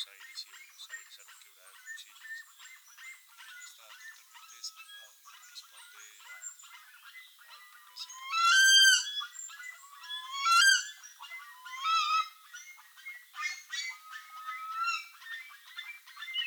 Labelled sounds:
Cauca Guan (Penelope perspicax)